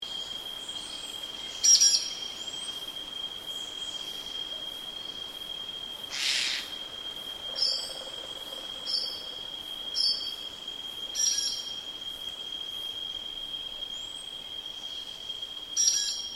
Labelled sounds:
Coleto (Sarcops calvus)
- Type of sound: call, song
- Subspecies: melanonotus
- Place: Negros; Patag, Philippines
- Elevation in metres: 800
- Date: 2010-05-15
- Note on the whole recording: Previously published on AVoCet as AV10835. Certainty: 100%. ID determined by: not specifically indicated; recordist normally sees birds recorded and indicates if any question. GPS: recordist's estimate